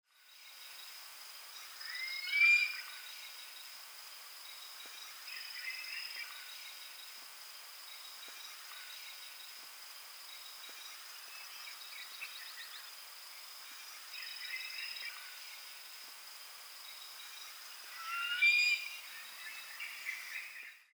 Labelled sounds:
African Harrier-Hawk (Polyboroides typus)
- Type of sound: call
- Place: The Neck, Bwindi NP, Kinkiizi, Kanungu, Western Region, Uganda
- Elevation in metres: 1500
- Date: 2015-02-28 15:52